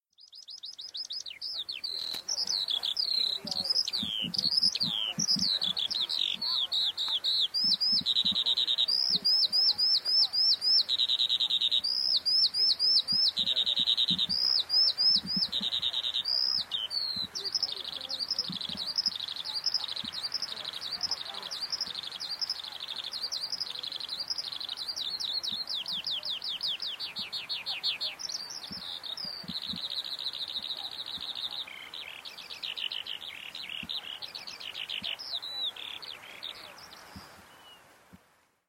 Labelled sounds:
Eurasian Skylark (Alauda arvensis)
- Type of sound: flight call, song
- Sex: male
- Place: Holy Island, Northumberland, England, United Kingdom
- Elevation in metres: 10
- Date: 2016-05-28 14:00
- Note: Habitat: open grassland / farmland near rocky shore. Weather: sunny, windy, cool